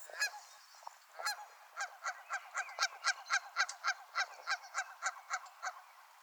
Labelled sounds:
Canada Goose (Branta canadensis)
- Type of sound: alarm call, call
- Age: adult
- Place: Theodor-Heuss-Brücke (near Heidelberg), Karlsruhe, Baden-Württemberg, Germany
- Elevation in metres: 110
- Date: 2022-03-27 06:14